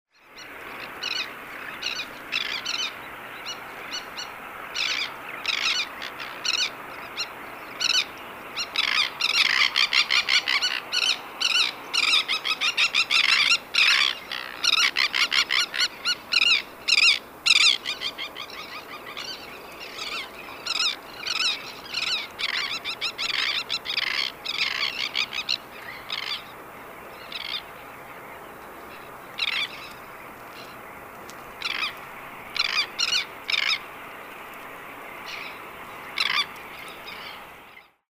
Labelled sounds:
Elegant Tern (Thalasseus elegans)
- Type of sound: flight call
- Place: J Street Marina, Chula Vista, San Diego Co, California, United States
- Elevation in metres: 0
- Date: 2019-07-08 06:46
- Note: pair doing tandem display flight